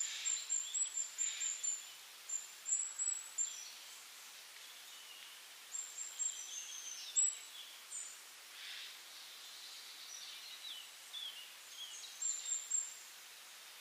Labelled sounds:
Common Firecrest (Regulus ignicapilla)